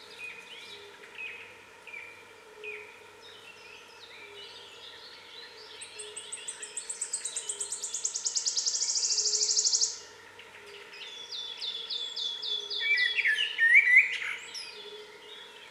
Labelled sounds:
Wood Warbler (Phylloscopus sibilatrix)
- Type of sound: song